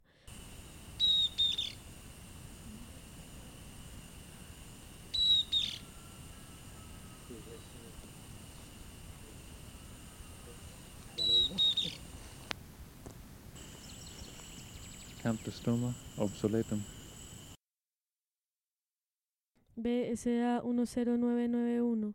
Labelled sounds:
Southern Beardless Tyrannulet (Camptostoma obsoletum)
- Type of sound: song
- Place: Meta, Guamal, Hacienda Mozambique, Colombia
- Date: 1993-01-09